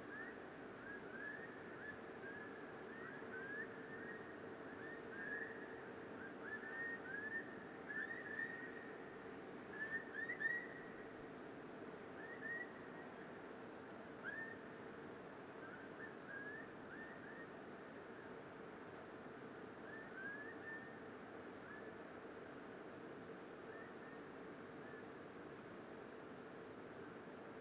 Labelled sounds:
Eurasian Curlew (Numenius arquata)
- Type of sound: nocturnal flight call